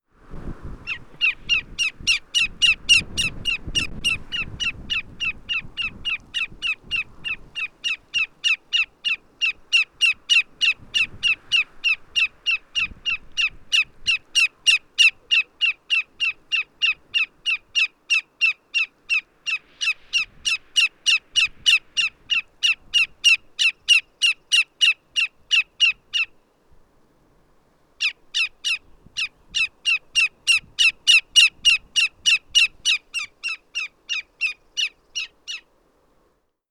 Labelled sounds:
Greater Yellowlegs (Tringa melanoleuca)
- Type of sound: call, song
- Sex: male
- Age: adult
- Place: Terra Nova (Village), Newfoundland and Labrador, Canada
- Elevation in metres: 100
- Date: 2010-05-18 11:14
- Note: Adult bird on breeding grounds